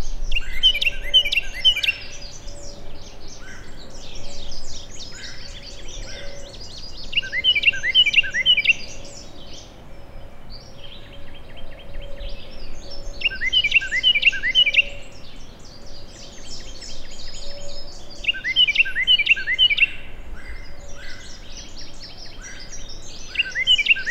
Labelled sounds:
Carolina Wren (Thryothorus ludovicianus)
- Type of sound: song